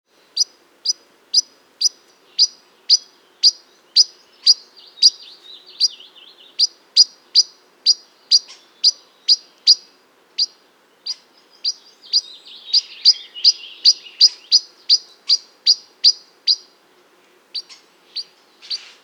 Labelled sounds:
European Pied Flycatcher (Ficedula hypoleuca)
- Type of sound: alarm call
- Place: Källedalen, Fröstorp, Tibro, Västergötland, Sweden
- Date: 2010-06-02 18:05